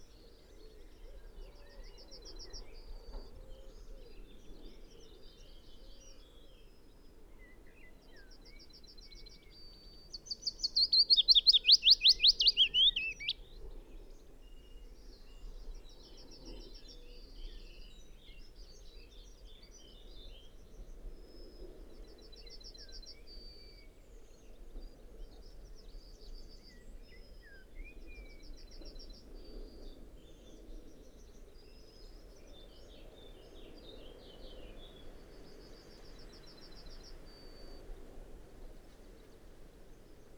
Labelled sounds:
Willow Warbler (Phylloscopus trochilus)
- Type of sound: song